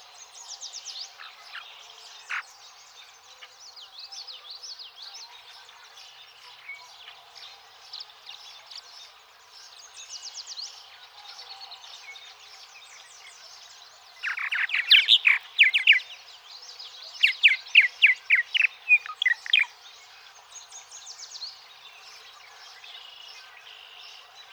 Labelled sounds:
Purple Martin (Progne subis)
- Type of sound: song